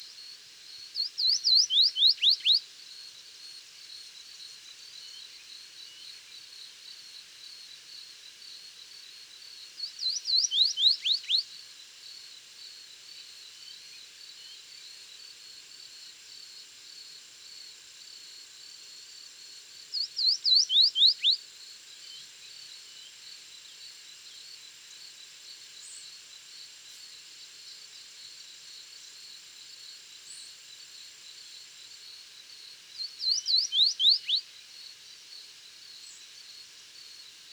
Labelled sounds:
Cinnamon-rumped Seedeater (Sporophila torqueola)
- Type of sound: song
- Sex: male
- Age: adult
- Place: San Pablo Etla, San Pablo Etla, Oaxaca, Mexico
- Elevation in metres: 1700
- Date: 2021-07-02 07:30